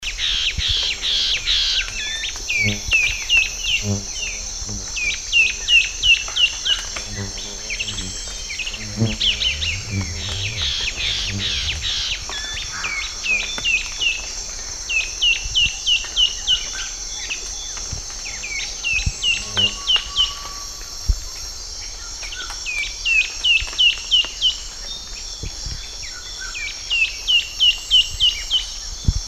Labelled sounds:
Long-winged Antwren (Myrmotherula longipennis)
- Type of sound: call, song
- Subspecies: ochrogyna
- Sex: female, male
- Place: Itaituba, Para, Brazil
- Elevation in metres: 70
- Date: 2012-10-08 08:30